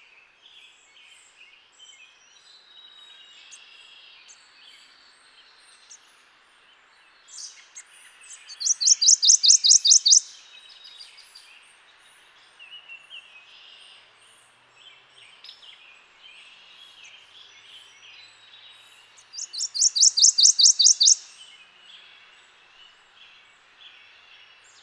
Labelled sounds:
Prothonotary Warbler (Protonotaria citrea)